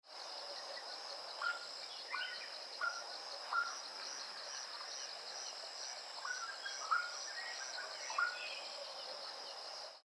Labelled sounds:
Chestnut Wattle-eye (Platysteira castanea)
- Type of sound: call
- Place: Sempaya, Semuliki National Park, Bundibugyo, Western Region, Uganda
- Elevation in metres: 700
- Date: 2015-03-08 07:35